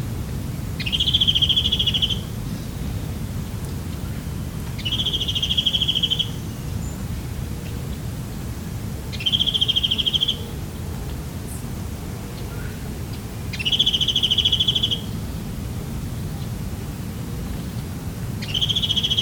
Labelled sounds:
Trilling Gnatwren (Ramphocaenus melanurus)
- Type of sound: song